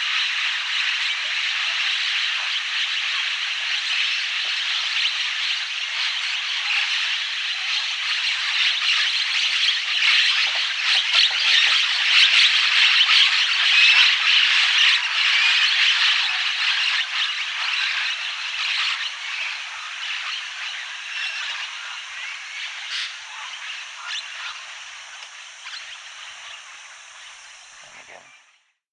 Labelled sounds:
Blue-headed Parrot (Pionus menstruus)
- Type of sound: ID certainty 100%. (Archiv. tape 544 side A track 45 seq. A)